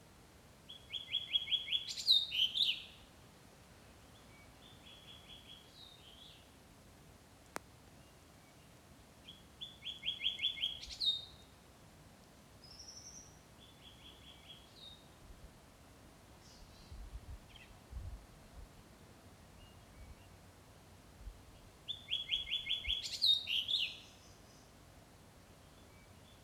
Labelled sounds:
Greyish-crowned Leafbird (Chloropsis lazulina)
- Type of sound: song
- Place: Diaoluoshan National Forest Park, Lingshui, Hainan, China
- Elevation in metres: 700
- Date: 2023-02-16 11:00